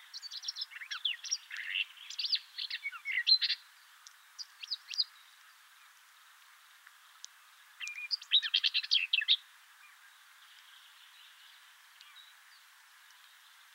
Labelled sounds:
Common Whitethroat (Curruca communis)